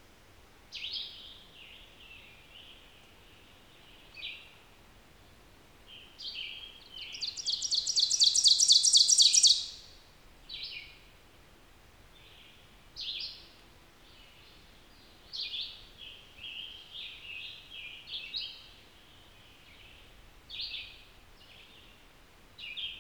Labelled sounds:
Ovenbird (Seiurus aurocapilla)
- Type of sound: song